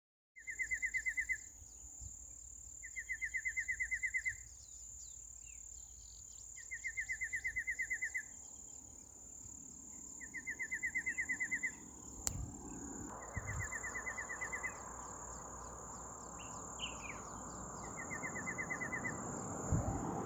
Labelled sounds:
Grey-capped Warbler (Eminia lepida)
- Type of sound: song
- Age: adult
- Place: Missenyi, old kagera sugar, Kagera Region, Tanzania
- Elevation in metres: 1150
- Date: 2020-01-06 10:38
- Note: Habitat:scattered bushes near the road